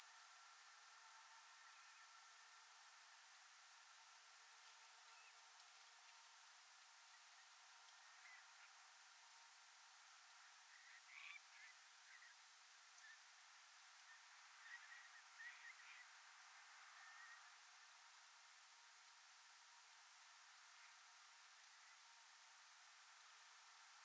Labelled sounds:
Eurasian Whimbrel (Numenius phaeopus)
- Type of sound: nocturnal flight call
- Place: Panazol, Haute-Vienne, Nouvelle-Aquitaine, France
- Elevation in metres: 300
- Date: 2021-04-10 04:35
- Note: No idea